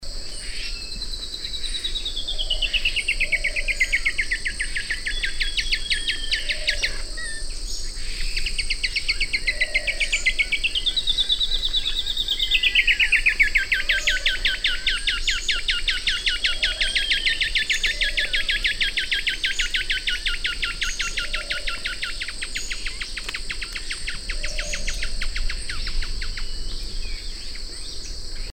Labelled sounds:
Elegant Woodcreeper (Xiphorhynchus elegans)
- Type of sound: song
- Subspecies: juruanus
- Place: Rio Javarí, AM. Reserva Natural Palmarí, Brazil
- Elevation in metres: 80
- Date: 2003-09-21 10:40